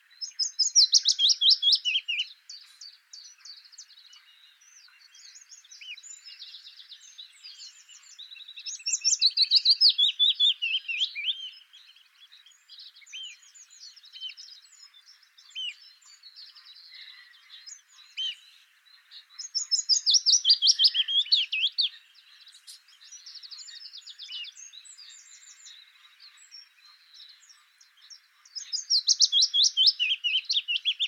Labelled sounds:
Willow Warbler (Phylloscopus trochilus)
- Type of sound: song